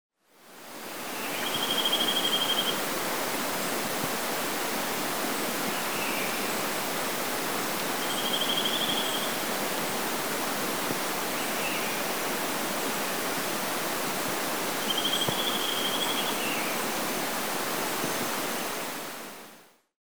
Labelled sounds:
Eurasian Nuthatch (Sitta europaea)
- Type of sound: song
- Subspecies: sinensis
- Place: Yushan National Park, Taiwan
- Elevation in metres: 3200
- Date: 2009-06-28 15:00
- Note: the fast 'vivivivivi...' song